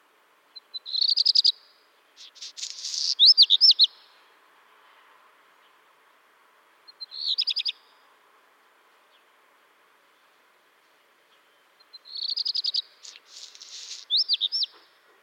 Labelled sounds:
Black Redstart (Phoenicurus ochruros)
- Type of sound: song
- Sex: male
- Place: Gap, Hautes-Alpes, Provence-Alpes-Côte d'Azur, France
- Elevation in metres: 750
- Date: 2020-04-08 11:00
- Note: second year